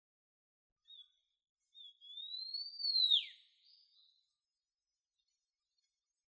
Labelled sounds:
Sunda Bush Warbler (Horornis vulcanius)
- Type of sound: song
- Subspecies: vulcanius
- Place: Pasirjambu, Bandung, West Java, Indonesia
- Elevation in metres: 1900
- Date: 2014-08-31 10:41